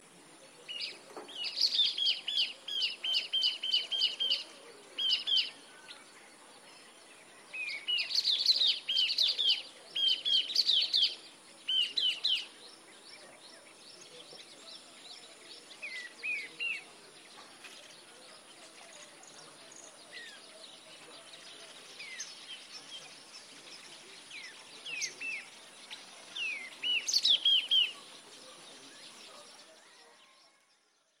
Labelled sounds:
White-chinned Prinia (Schistolais leucopogon)
- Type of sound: duet, song
- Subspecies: leucopogon
- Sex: female, male
- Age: adult
- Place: Boléko, Lope, Ogooué-Ivindo, Gabon
- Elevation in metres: 120
- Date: 2022-10-25 08:00